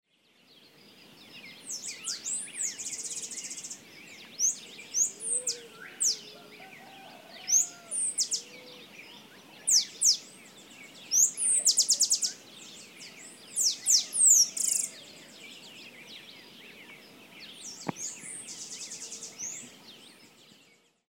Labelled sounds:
Black-capped Sparrow (Arremon abeillei)
- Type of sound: song
- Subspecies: abeillei
- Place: Reserva Natural La Ceiba (Zapotillo - Loja) La Manga, Ecuador
- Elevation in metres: 550
- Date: 2015-05-02 06:30